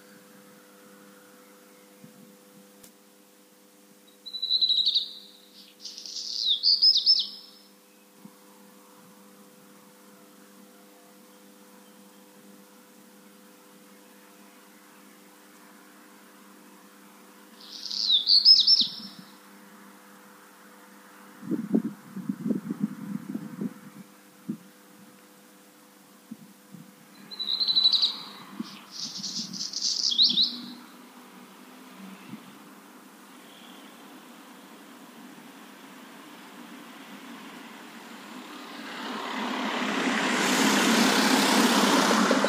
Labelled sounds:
Black Redstart (Phoenicurus ochruros)
- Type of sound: song